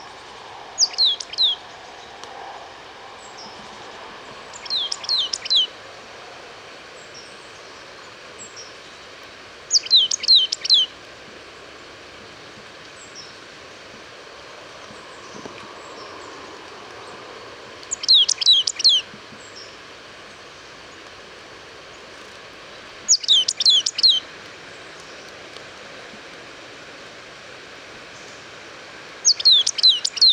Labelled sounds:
Marsh Tit (Poecile palustris)
- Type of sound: song